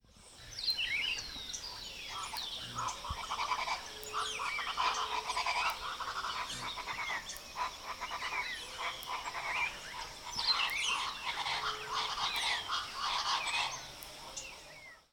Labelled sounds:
Colombian Chachalaca (Ortalis columbiana)
- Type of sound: call, song
- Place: San Vicente, Colombia
- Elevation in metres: 1800
- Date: 2016-02-13 06:30
- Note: I'm asking about this dry, bark-like sound. Uttered in the early morning by several birds, which I think were in in a few groups in different treetops. One of the locals suggested Band-tailed Guan (Penelope argyrotis), but I'm not sure since I couldn't find another recording of that sound for this species